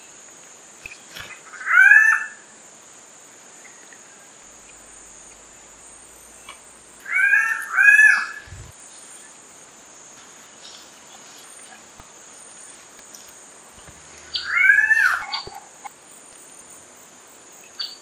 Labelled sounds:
Guianan Cock-of-the-rock (Rupicola rupicola)
- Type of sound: song
- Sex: male
- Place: Presidente Figueiredo, Amazonas, Brazil
- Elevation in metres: 70
- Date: 2019-07-31 17:00